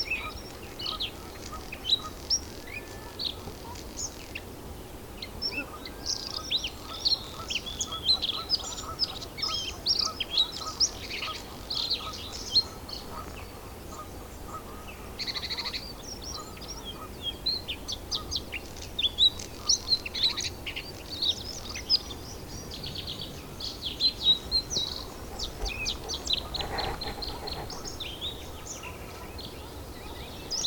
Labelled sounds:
Bluethroat (Luscinia svecica)
- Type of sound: song